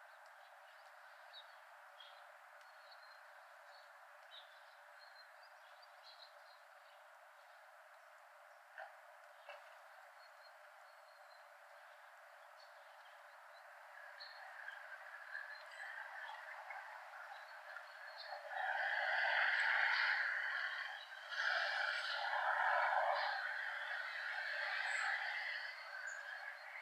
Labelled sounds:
Eurasian Tree Sparrow (Passer montanus)